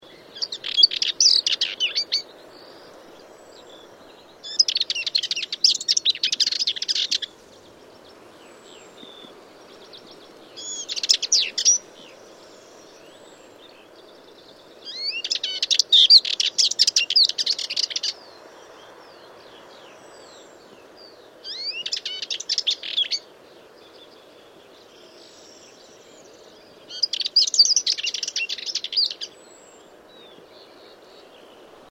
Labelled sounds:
Subalpine Warbler (Sylvia cantillans)
- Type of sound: song
- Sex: male
- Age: adult
- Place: Anoia (near Els Prats de Rei), Barcelona, Catalunya, Spain
- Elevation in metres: 600
- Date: 2021-06-04 10:00